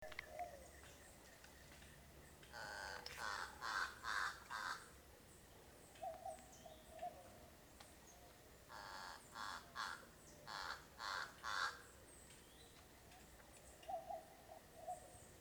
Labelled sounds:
Jamaican Crow (Corvus jamaicensis)
- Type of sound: call
- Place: Green Castle Estate House, Robins Bay, Saint Mary Parish, Jamaica
- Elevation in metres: 120
- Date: 2015-01-17 07:00